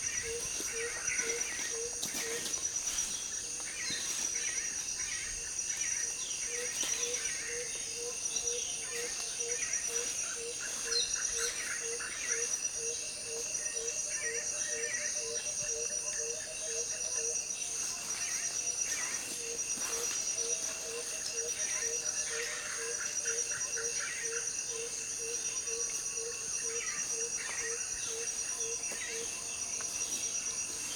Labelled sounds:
Hairy-breasted Barbet (Tricholaema hirsuta)
- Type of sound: song
- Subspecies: hirsuta
- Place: Nsuta Forest, Ghana
- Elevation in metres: 60
- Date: 2021-11-06 07:30